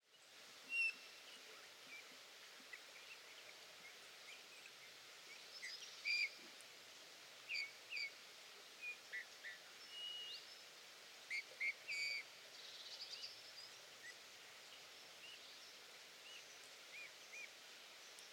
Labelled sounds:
Eurasian Bullfinch (Pyrrhula pyrrhula)
- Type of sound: song
- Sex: male
- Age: adult
- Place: Priorat (near Ulldemolins), Tarragona, Catalonia, Spain
- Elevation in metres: 600
- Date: 2022-03-05 11:00